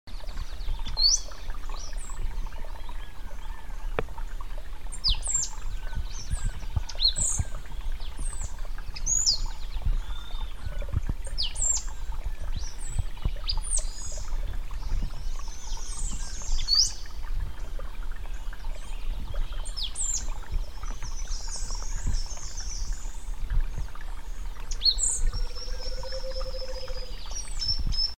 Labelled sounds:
Grey-browed Brushfinch (Arremon assimilis)
- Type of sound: song
- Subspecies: nigrifrons
- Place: Corral Grande, Zona Reservada Laquipampa, Ferrenafe, Lambayeque, Peru
- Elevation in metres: 1850
- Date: 2006-02-24 7:14